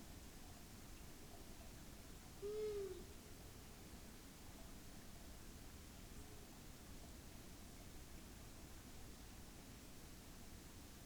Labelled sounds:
Long-eared Owl (Asio otus)